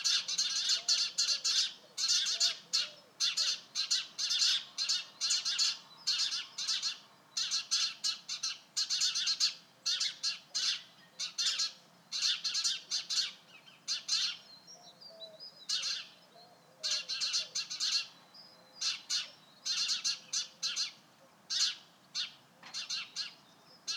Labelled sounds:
House Sparrow (Passer domesticus)
- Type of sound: alarm call